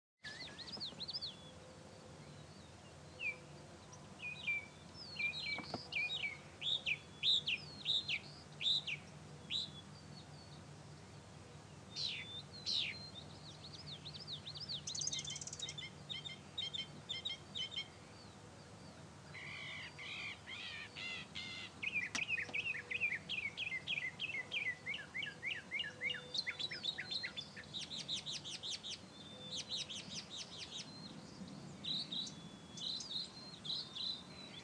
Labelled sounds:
White-crowned Sparrow (Zonotrichia leucophrys)
- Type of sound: song
- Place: Robinsonville, Tunica County, Mississippi, United States
- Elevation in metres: 60
- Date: 2015-04-26 12:00
- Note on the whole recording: Heard singing near cemetery on Buck Island Road. Perched up after a few minutes of singing